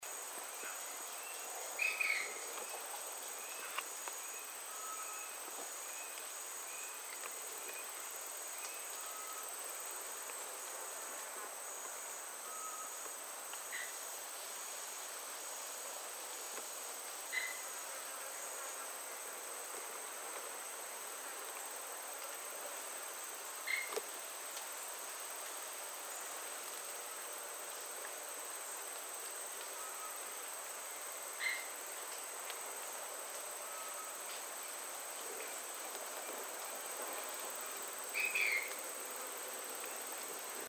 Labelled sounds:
Flammulated Bamboo Tyrant (Hemitriccus flammulatus)
- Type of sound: song?
- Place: Peru Portillo, S of Iberia, Madre de Dios, Peru
- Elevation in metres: 300
- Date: 2011-11-17 09:30